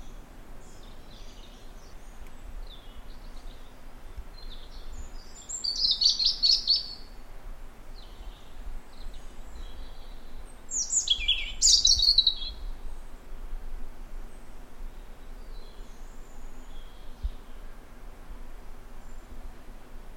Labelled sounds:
European Robin (Erithacus rubecula)
- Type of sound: song